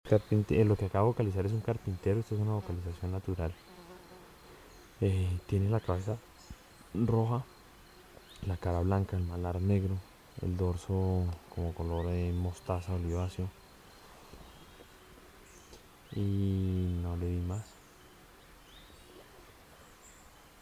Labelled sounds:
Golden-olive Woodpecker (Colaptes rubiginosus)
- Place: Vereda El Laurel, Hacienda Termópilas, Colombia
- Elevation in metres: 2250
- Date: 2002-02-27